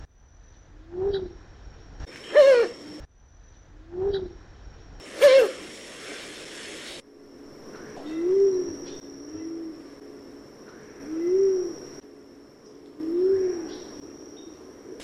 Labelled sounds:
Metallic Pigeon (Columba vitiensis)
- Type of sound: call, song
- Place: Chimbu Province, Papua New Guinea
- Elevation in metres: 2700
- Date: 2010-05-06 09:30
- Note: Voice of Columba vitiensis by Katerina Sam [2010-05-06], in Bruno Sawmill, Papua New Guinea, 2700 m. The recording is a compilation of sounds of two individuals seen during one day. Both birds were clearly seen. They were sitting about 17 m above ground, taking fruits on a Ficus tree. Usually, the species was seen in pairs or singly